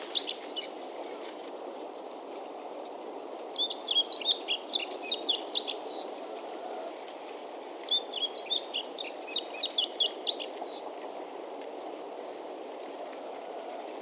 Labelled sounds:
Yellow-throated Bunting (Emberiza elegans)
- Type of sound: song